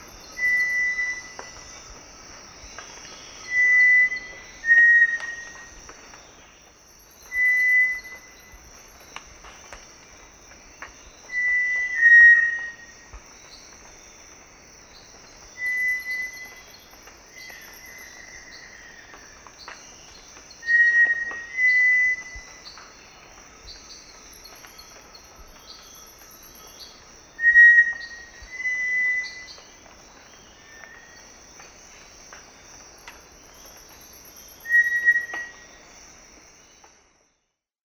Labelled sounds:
Cinereous Tinamou (Crypturellus cinereus)
- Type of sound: duet?